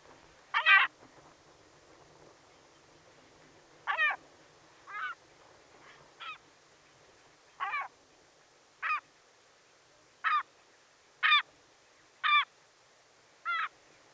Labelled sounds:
Vega Gull (Larus vegae)